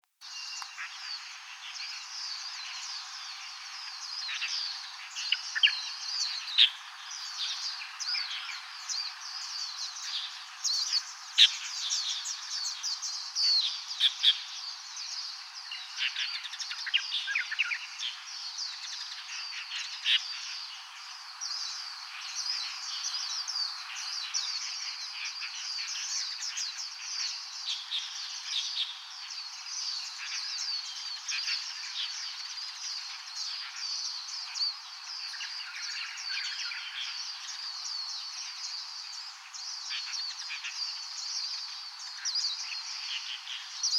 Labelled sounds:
Light-vented Bulbul (Pycnonotus sinensis)
- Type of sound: call, song
- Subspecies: sinensis
- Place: SYSU of Zhuhai, Zhuhai Shi, Guangdong Sheng, China
- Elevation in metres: 10
- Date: 2014-08-25 06:00
- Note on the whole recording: morning call